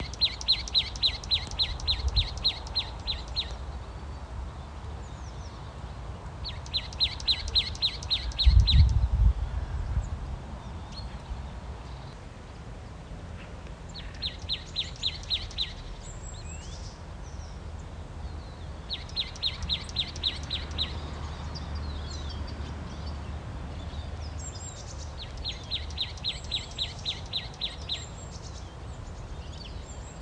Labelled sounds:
Marsh Tit (Poecile palustris)
- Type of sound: song
- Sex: male
- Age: adult
- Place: Uppsala, Uppsala län, Sweden
- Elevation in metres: 20
- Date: 2022-01-26 09:00